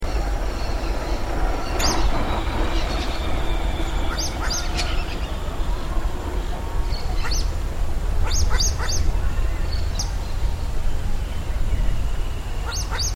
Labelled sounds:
Muscovy Duck (Cairina moschata)
- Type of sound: song
- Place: Goiânia, Goiás., Brazil
- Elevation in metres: 710
- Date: 2009-09-06 07:00
- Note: Um indivíduo nadando no lago, Campus II UFG,Agronomia, córrego Samambaia e outro vocalizando em uma árvore seca da mata ciliar